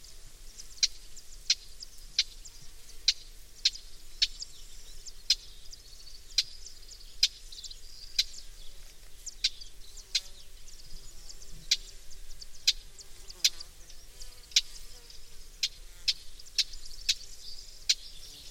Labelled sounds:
Subalpine Warbler (Sylvia cantillans)
- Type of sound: call
- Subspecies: cantillans
- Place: Craco, Provincia di Matera, Basilicata, Italy
- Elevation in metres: 240
- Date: 2016-06-02 10:00